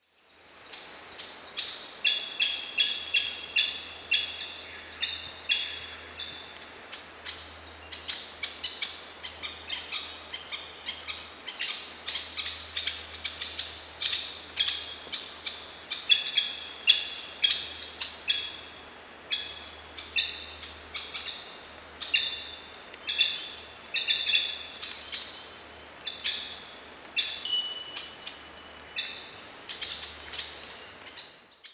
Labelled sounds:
Bell Miner (Manorina melanophrys)
- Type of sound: call
- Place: Dharug National Park (near Gunderman), New South Wales, Australia
- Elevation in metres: 220
- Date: 2013-11-23 09:00